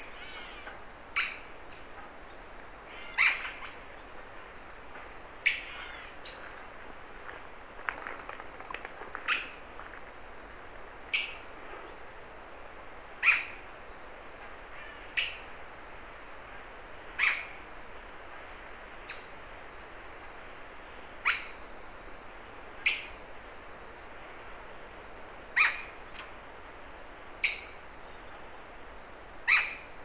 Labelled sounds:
Black-headed Saltator (Saltator atriceps)
- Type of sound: call
- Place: Felipe Carillo, Quintana Roo, Mexico
- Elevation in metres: 0
- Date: 1998-11-19 09:00
- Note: ID certainty 100%. (Archiv. tape 70 side B track 8 seq. A)